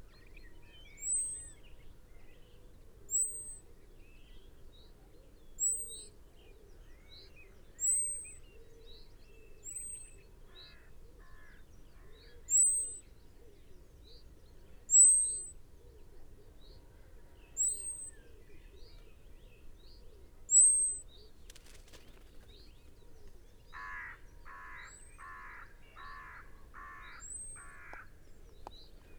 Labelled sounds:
Common Blackbird (Turdus merula)